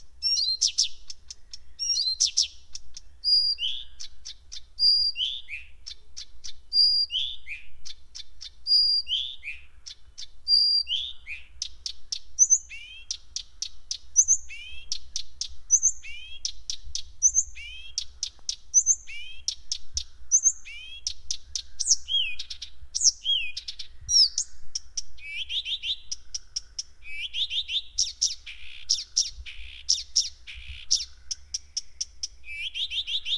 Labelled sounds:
Blyth's Reed Warbler (Acrocephalus dumetorum)